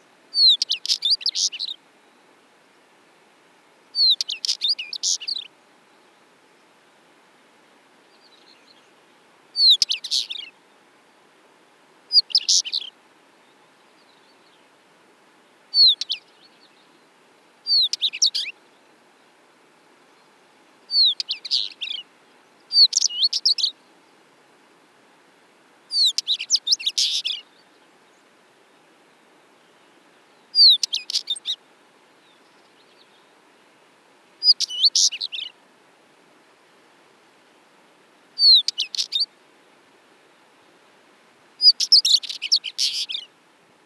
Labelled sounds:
Northern Wheatear (Oenanthe oenanthe)
- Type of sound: song